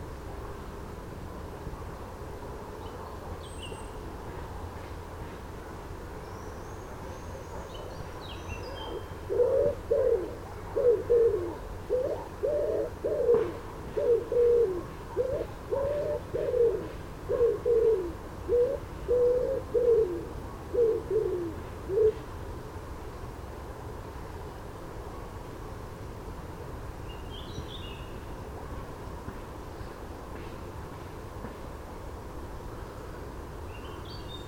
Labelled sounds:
Common Wood Pigeon (Columba palumbus)
- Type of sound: song